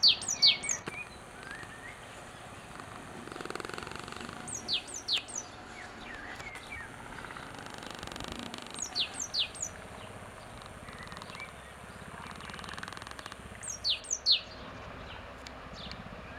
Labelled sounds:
Great Tit (Parus major)
- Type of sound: song